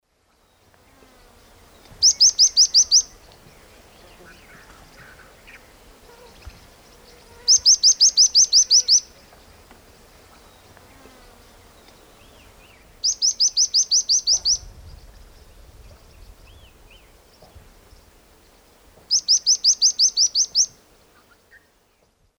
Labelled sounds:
White-browed Gnatcatcher (Polioptila bilineata)
- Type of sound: song
- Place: Loja: Lalamor, Ecuador
- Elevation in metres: 150